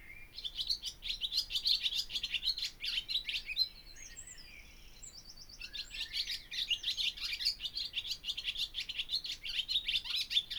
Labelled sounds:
Barn Swallow (Hirundo rustica)
- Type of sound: song